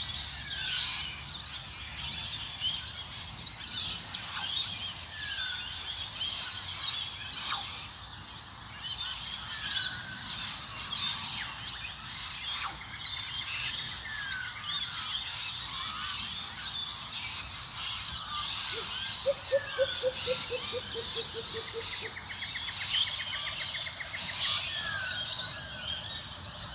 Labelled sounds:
Pheasant Coucal (Centropus phasianinus)
- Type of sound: call